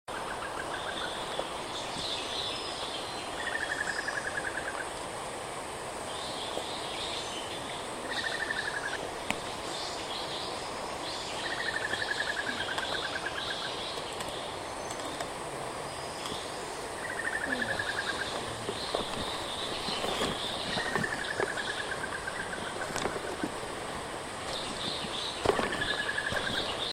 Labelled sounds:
Rufous Vanga (Schetba rufa)
- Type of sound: call
- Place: Chez Aroll, Masoala NP, Madagascar
- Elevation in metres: 200
- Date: 2013-11-09 08:30